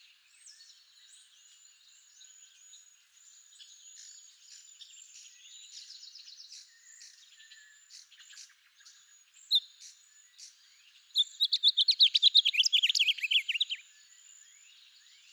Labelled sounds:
House Finch (Haemorhous mexicanus)
- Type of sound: song